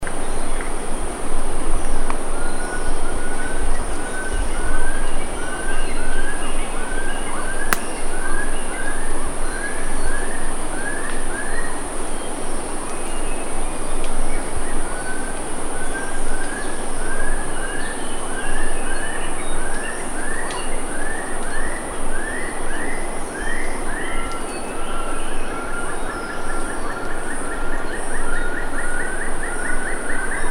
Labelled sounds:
Rufous-throated Partridge (Arborophila rufogularis)
- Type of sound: call
- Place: Eaglenest Wildlife Sanctuary, Arunachal Pradesh, India
- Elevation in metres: 1300
- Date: 2011-04-21 10:30